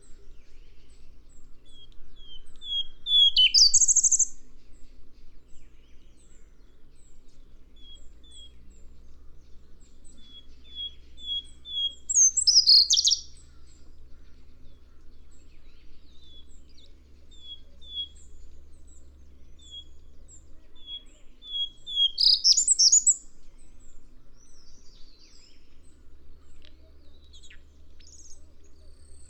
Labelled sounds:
Indian Blue Robin (Larvivora brunnea)
- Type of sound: song